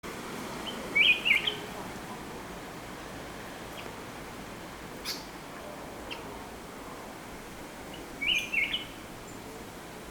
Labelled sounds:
Black-crested Bulbul (Rubigula flaviventris)
- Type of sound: song
- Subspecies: negata
- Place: Tambon Sam Roi Yot, Amphoe Sam Roi Yot, Chang Wat Prachuap Khiri Khan, Thailand
- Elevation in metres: 10
- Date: 2016-01-25 09:00